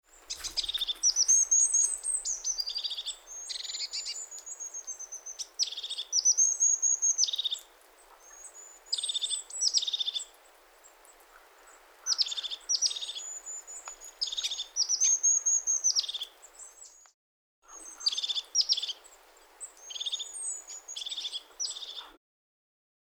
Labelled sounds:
European Crested Tit (Lophophanes cristatus)
- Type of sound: call
- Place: Gmina Lipowiec Kościelny, mławski, mazowieckie, Poland
- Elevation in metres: 170
- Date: 2017-02-25 09:30